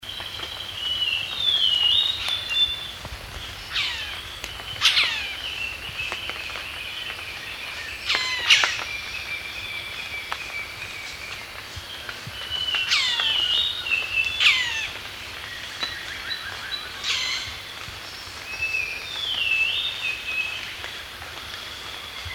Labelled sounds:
Strong-billed Woodcreeper (Xiphocolaptes promeropirhynchus)
- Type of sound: call, song
- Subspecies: orenocensis
- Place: Morona-Santiago: w-slope Cord. de Cutucú, Ecuador
- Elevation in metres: 1450
- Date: 2002-08-18 06:10